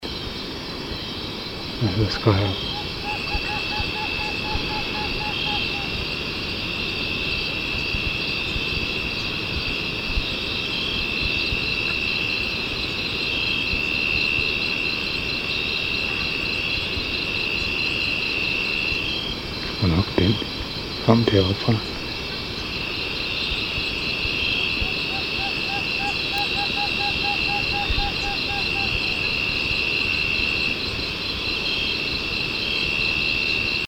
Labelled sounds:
Rufescent Screech Owl (Megascops ingens)
- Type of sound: song
- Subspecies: ingens
- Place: Napo: km 11.6 Narupa-Loreto road, Ecuador
- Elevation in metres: 1350
- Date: 1992-05-31 21:45